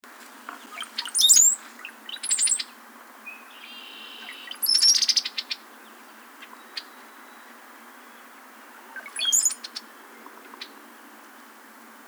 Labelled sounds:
Brown-headed Cowbird (Molothrus ater)
- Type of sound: chuck, gurgle song, rattle, whistle song
- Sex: female, male
- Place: Morton Arboretum, DuPage County, Illinois, United States
- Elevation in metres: 220
- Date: 2017-04-01 09:35